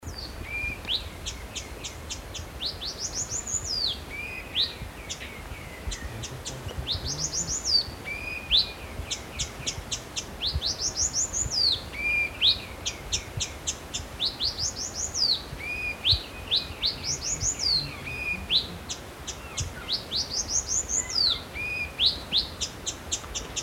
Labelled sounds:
Black-breasted Boatbill (Machaerirhynchus nigripectus)
- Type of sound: song
- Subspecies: saturatus
- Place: 7 corners, near Tari Gap, Southern Highlands, Papua New Guinea
- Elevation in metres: 2680
- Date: 2006-12-25 7:35
- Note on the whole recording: Same bird as previous recording. Tape ref. B 159-169